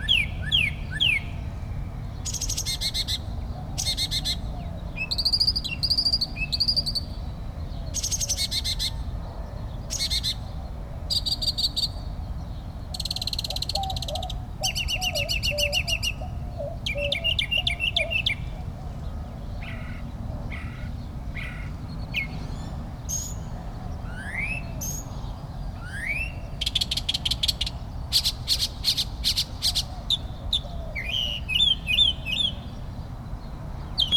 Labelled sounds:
Northern Mockingbird (Mimus polyglottos)
- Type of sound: song